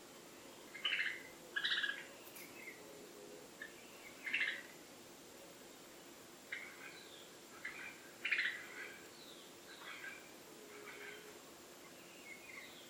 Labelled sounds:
Rusty-fronted Tody-Flycatcher (Poecilotriccus latirostris)
- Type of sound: call, song
- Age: adult
- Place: Taquaral de Goiás, Taquaral de Goiás, Goiás, Brazil
- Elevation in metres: 750
- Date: 2022-07-24 7:08